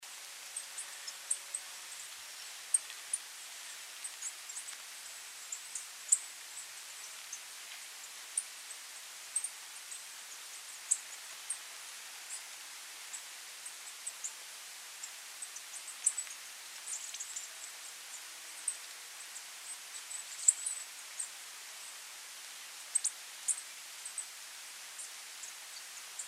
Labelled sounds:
White-browed Conebill (Conirostrum ferrugineiventre)
- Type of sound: call, song
- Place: Corani, Chapare, Cochabamba, Bolivia
- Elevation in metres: 3300
- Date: 2021-02-25 16:10
- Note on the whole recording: DCB 831-2